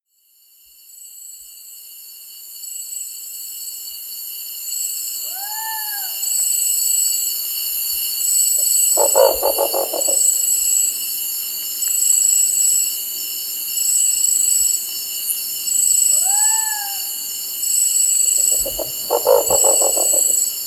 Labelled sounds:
Rusty-barred Owl (Strix hylophila)
- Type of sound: call, song
- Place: Highway 101 SW de Cataratas de Iguazu, PN Iguazu, Missiones, Argentina
- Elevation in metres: 240
- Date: 2019-03-04 20:30